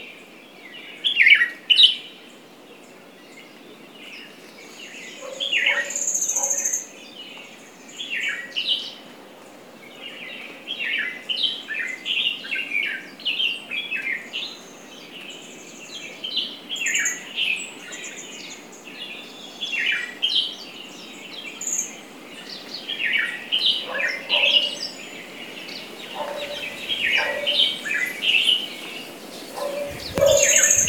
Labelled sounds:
Red-whiskered Bulbul (Pycnonotus jocosus)
- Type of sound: song